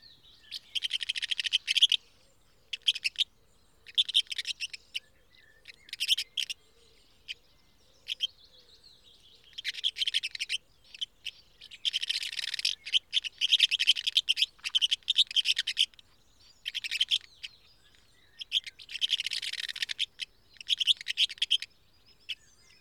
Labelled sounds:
Common House Martin (Delichon urbicum)
- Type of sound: song